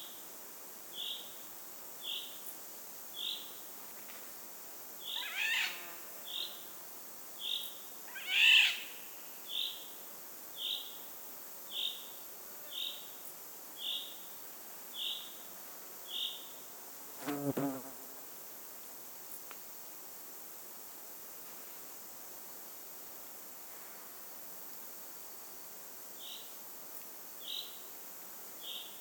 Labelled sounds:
Eurasian Golden Oriole (Oriolus oriolus)